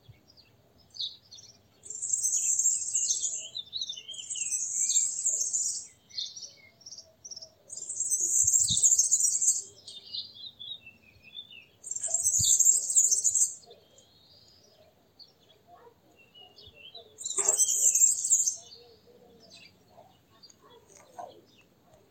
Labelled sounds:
European Serin (Serinus serinus)
- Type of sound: song